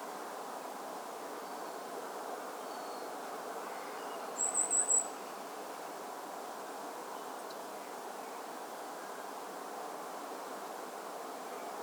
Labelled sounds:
Goldcrest (Regulus regulus)
- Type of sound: call